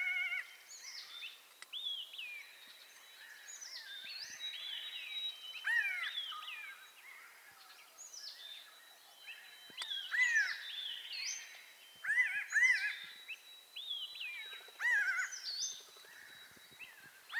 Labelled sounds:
Pinyon Jay (Gymnorhinus cyanocephalus)
- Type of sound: call